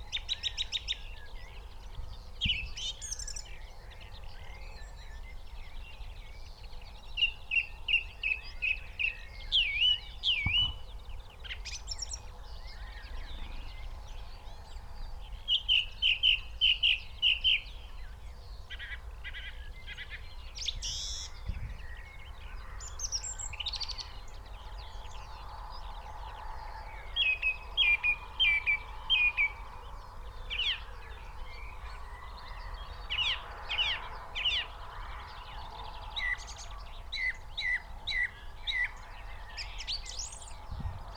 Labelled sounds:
Song Thrush (Turdus philomelos)
- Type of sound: song